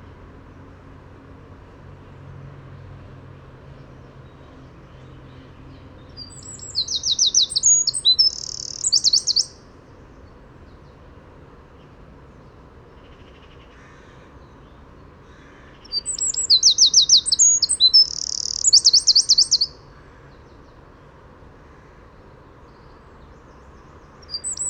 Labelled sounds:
Eurasian Wren (Troglodytes troglodytes)
- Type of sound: song